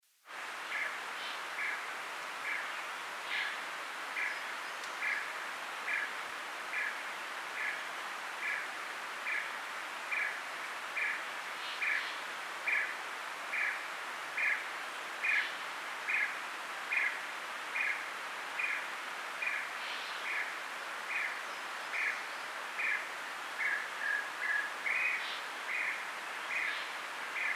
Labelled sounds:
Tawny-breasted Tinamou (Nothocercus julius)
- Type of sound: Song
- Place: Colombia Reserva Acaime, vereda Quindio, Quindio, Colombia
- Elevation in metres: 2700
- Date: 1998-12-13 07:50